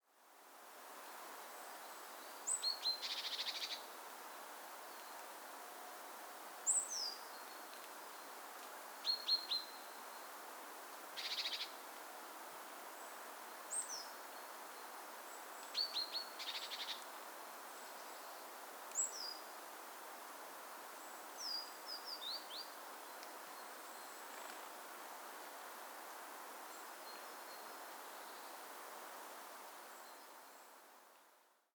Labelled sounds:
Great Tit (Parus major)
- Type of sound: call, imitation
- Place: Bludesch (near Schlins), Feldkirch, Vorarlberg, Austria
- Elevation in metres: 600
- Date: 2021-12-29 11:00
- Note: mixed species flock, mixed forest some calls similar to Coal Tit (Periparus ater), the first chatter a bit like Marsh Tit (Poecile palustris) or Blue Tit (Cyanistes caeruleus) ZOOM H4n pro (+Windshield)